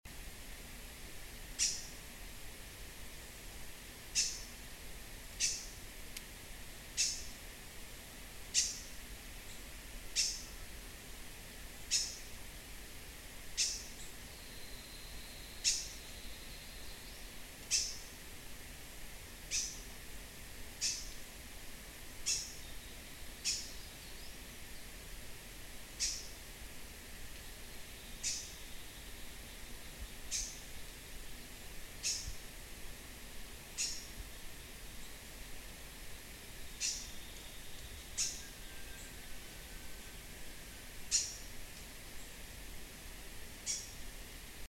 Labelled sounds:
Buff-browed Foliage-gleaner (Syndactyla rufosuperciliata)
- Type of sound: call
- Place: Linha Emília, Dois Lajeados, Rio Grande do Sul, Brazil
- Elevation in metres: 200
- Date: 2009-09-16